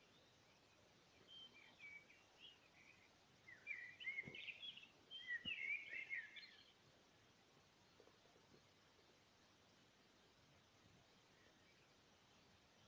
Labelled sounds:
Common Blackbird (Turdus merula)
- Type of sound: song